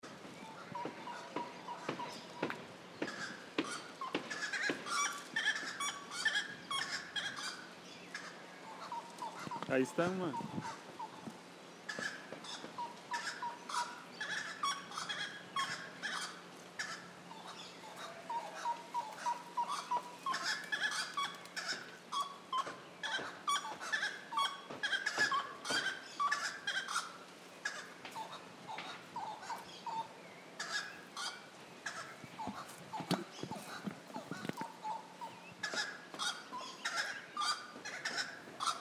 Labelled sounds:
Grey-cowled Wood Rail (Aramides cajaneus)
- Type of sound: song
- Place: Posada dos Pirineos, Pirenopolis, Goias, Brazil
- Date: 2013-09-12 7:22